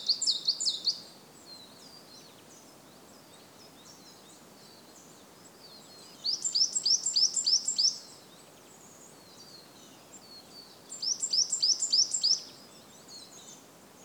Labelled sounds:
Coal Tit (Periparus ater)
- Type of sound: song